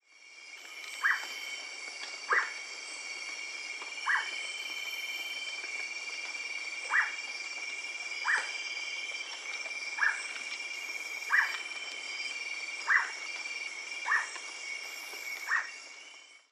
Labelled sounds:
Blyth's Frogmouth (Batrachostomus affinis)
- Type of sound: call
- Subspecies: affinis
- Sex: male
- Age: adult
- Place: The Gap, Selangor, Malaysia
- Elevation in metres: 850
- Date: 2023-06-09 04:30